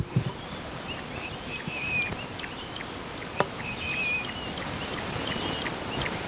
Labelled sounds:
Fan-tailed Widowbird (Euplectes axillaris)
- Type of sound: call
- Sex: male
- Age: adult
- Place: Ruma (near Kwoyo), Central, Homa Bay County, Kenya
- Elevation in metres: 1200
- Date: 2023-06-02 16:00